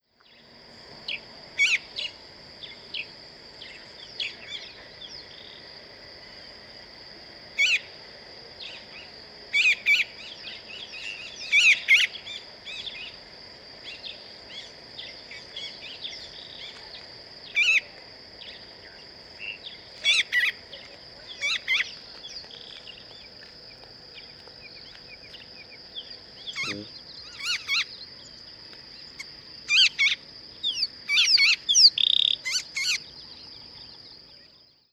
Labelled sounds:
Southern White-crowned Shrike (Eurocephalus anguitimens)
- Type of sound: call
- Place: Crocodile Bridge Camp, Kruger Park, South Africa
- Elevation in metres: 170
- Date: 2017-03-14 06:20